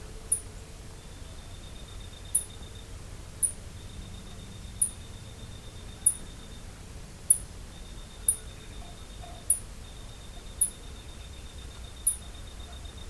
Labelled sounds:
Pectoral Sparrow (Arremon taciturnus)
- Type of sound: call
- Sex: male
- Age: adult
- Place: Sede campestre da ADUFG, Hidrolândia, Goiás, Brazil
- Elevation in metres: 750
- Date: 2023-06-24 10:08
- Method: in the hand